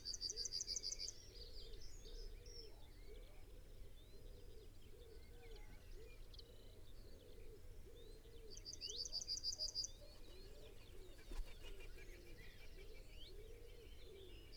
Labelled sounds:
Common Chiffchaff (Phylloscopus collybita)
- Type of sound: song